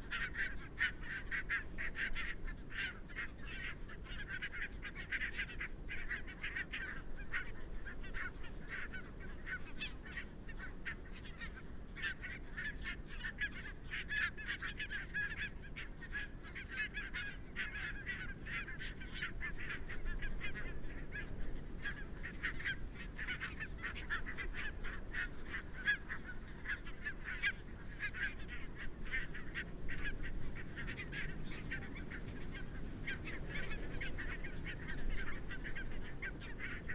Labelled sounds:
Barnacle Goose (Branta leucopsis)